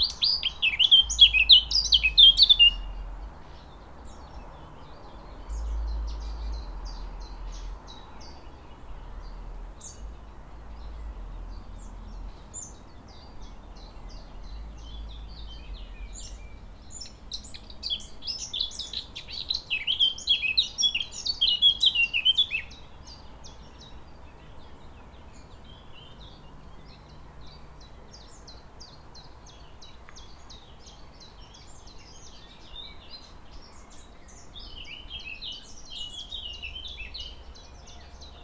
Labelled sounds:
Eurasian Blackcap (Sylvia atricapilla)
- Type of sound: song